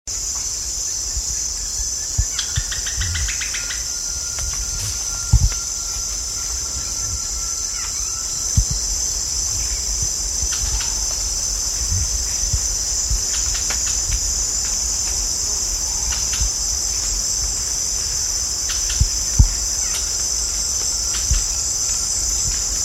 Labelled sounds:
White-cheeked Tody-Flycatcher (Poecilotriccus albifacies)
- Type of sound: song
- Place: Pantiacolla Lodge, Manu, Madre de Dios, Peru
- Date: 2000-06-14 10:22
- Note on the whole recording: several types of song?